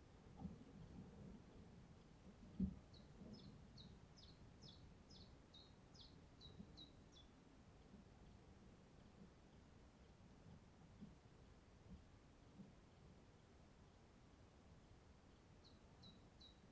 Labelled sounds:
Common Chiffchaff (Phylloscopus collybita)